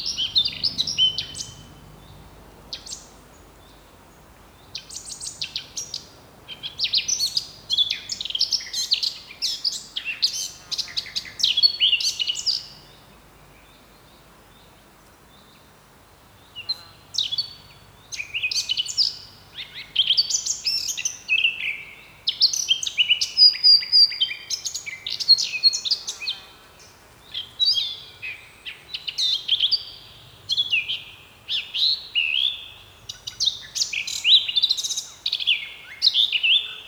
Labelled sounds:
Eurasian Blackcap (Sylvia atricapilla)
- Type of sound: song